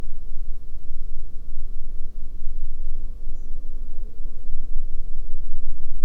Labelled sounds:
Spotted Flycatcher (Muscicapa striata)
- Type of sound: nocturnal flight call
- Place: Rosslare Harbour, Wexford, County Wexford, Ireland
- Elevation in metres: 20
- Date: 2022-07-11 04:00